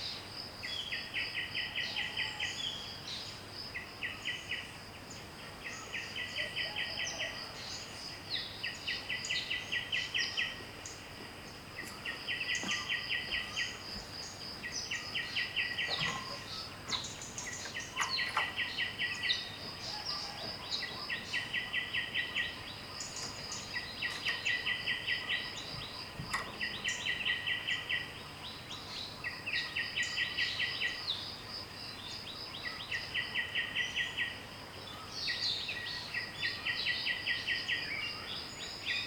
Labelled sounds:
Pin-striped Tit-Babbler (Mixornis gularis)
- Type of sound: song